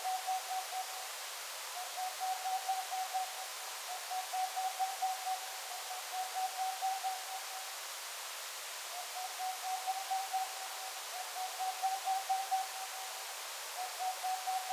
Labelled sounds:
Boreal Owl (Aegolius funereus)
- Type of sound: song